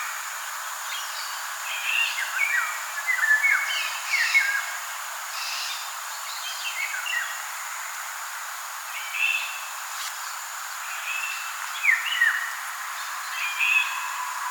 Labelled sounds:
Eurasian Golden Oriole (Oriolus oriolus)